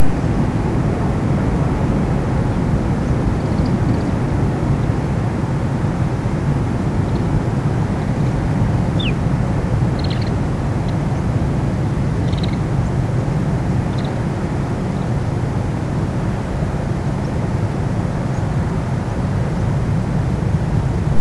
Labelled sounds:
Lapland Longspur (Calcarius lapponicus)
- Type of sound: flight call
- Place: Tory Island, County Donegal, County Donegal, Ireland
- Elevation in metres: 10
- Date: 2021-09-19 07:00